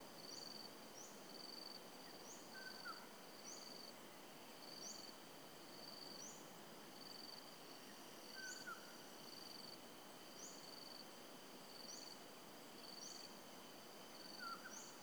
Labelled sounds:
Loxoblemmus parabolicus
- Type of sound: calling song
- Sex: male
- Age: adult
- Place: Botanic Gardens, Singapore
- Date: 1993-03-01
- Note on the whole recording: Filename: 0594.wav; light: sunshine; tape: Sony UX-Pro90; tape no.: SO1/93:061-074; filter: microphone filter below 100 Hz